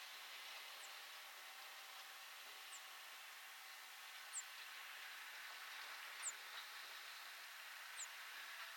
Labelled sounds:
Cirl Bunting (Emberiza cirlus)
- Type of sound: flight call
- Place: Albussac, Corrèze, Nouvelle-Aquitaine, France
- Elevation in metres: 500
- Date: 2020-11-03 08:59